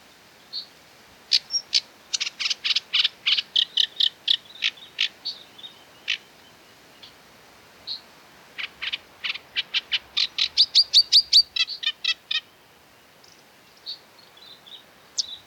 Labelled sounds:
African Reed Warbler (Acrocephalus baeticatus)